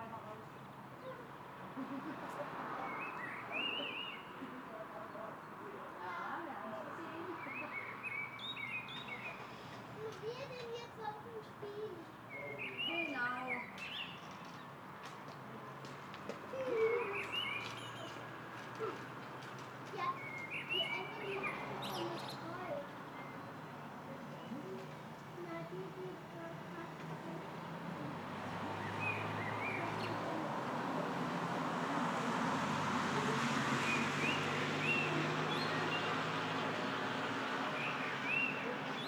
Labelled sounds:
Common Blackbird (Turdus merula)
- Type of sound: song